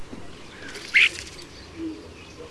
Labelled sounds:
Common Starling (Sturnus vulgaris)
- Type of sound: flight call
- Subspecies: vulgaris
- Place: Wermsdorfer Teiche, Sachsen, Germany
- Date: 2016-09-22